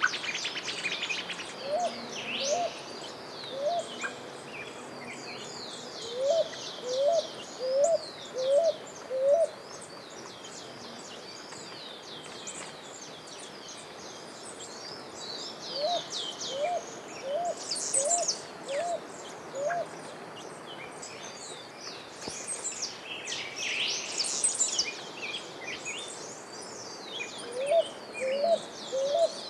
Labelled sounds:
Picui Ground Dove (Columbina picui)
- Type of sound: song